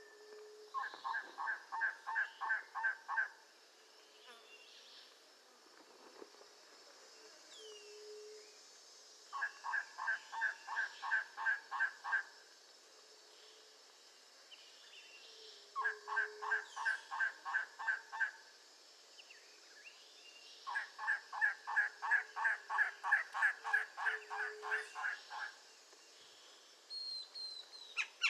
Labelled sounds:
Elegant Trogon (Trogon elegans)
- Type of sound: song